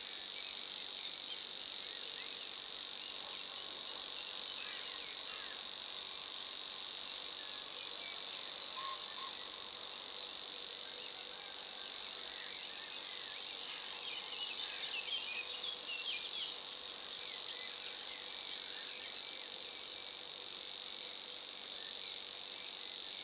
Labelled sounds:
Savi's Warbler (Locustella luscinioides)